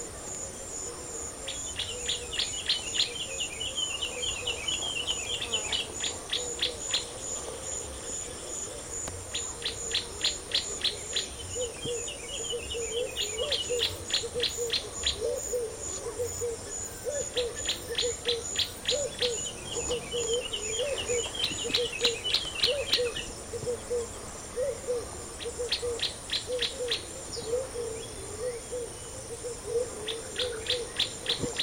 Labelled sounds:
Grey Longbill (Macrosphenus concolor)
- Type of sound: song